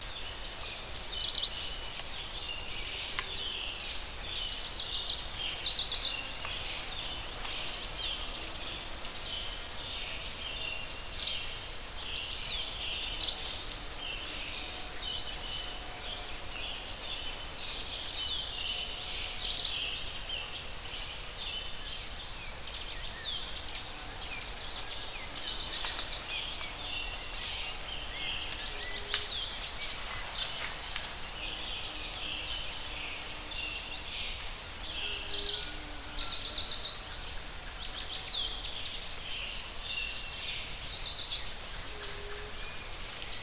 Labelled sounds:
Pink-headed Warbler (Cardellina versicolor)